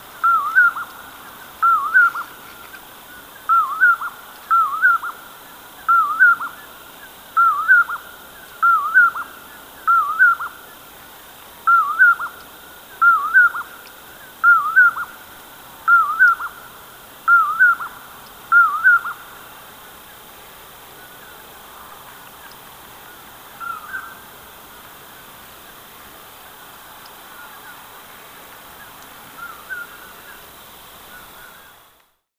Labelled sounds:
Common Poorwill (Phalaenoptilus nuttallii)
- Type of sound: song